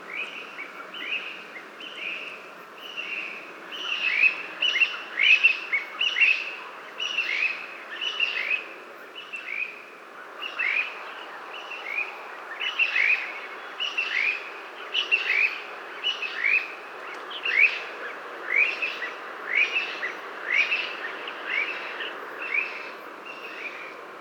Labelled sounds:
Taiwan Bamboo Partridge (Bambusicola sonorivox)
- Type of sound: call
- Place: Nuannuan, Taiwan
- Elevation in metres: 280
- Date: 2020-01-05 07:00